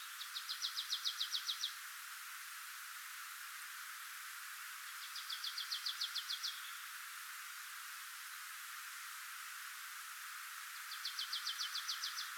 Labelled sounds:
Marsh Tit (Poecile palustris)
- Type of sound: song